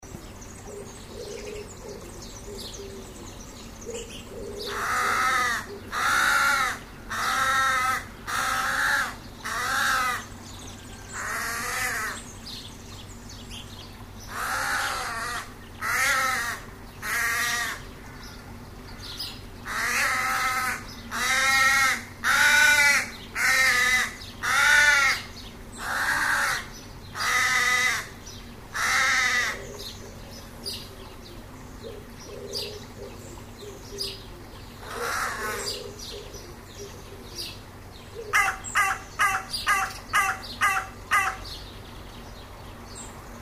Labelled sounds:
Carrion Crow (Corvus corone)
- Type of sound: call
- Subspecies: corone
- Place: Lampertheim, Hessen, Germany
- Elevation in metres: 90
- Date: 2010-07-19 07:00
- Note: Two different series of calls by the same bird